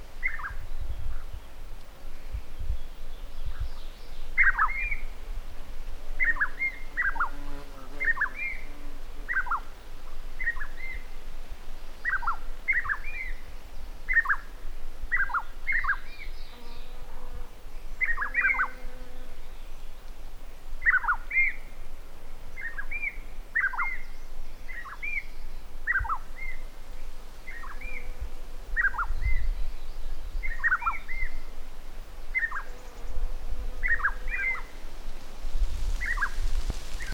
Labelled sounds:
Black-streaked Scimitar Babbler (Erythrogenys gravivox)